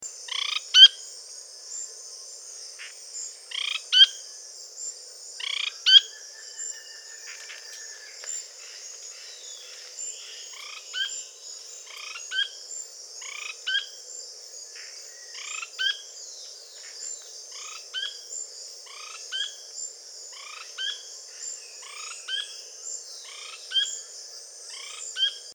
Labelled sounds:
Chestnut-throated Spinetail (Synallaxis cherriei)
- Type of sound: song
- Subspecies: cherriei
- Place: Cristalino Jungle Lodge, MT, Brazil
- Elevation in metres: 250
- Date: 2009-08-18 17:40